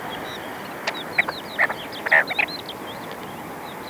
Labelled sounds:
Chestnut-bellied Sandgrouse (Pterocles exustus)
- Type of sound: call
- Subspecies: floweri
- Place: Sandafa Al Far, Egypt
- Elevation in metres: 43
- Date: 2012-05-10 09:38
- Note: traffic noise